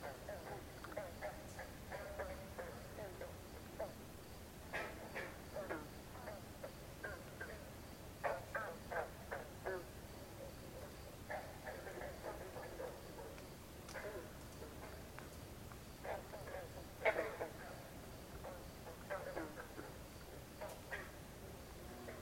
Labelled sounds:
Bronze Frog (Aquarana clamitans)
- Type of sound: advertisement call